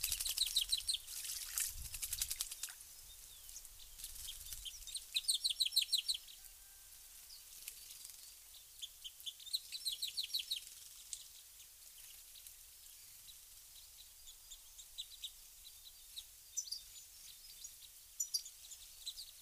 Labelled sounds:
Red Crossbill (Loxia curvirostra)